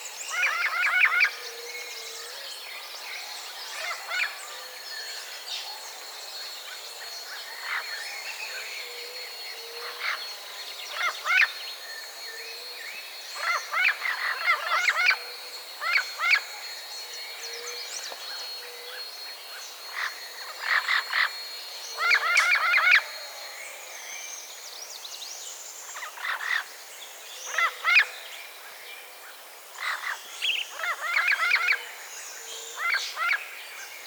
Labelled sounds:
Yellow-crowned Amazon (Amazona ochrocephala)
- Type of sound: flight call
- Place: Mana Dulce, Cundinamarca, Colombia
- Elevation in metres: 380
- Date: 2020-03-05 06:30